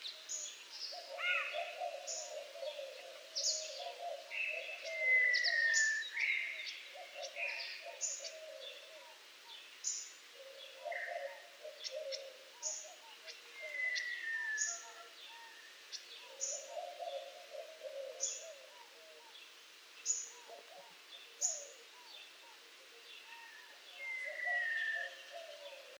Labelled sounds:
Montezuma Quail (Cyrtonyx montezumae)
- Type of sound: call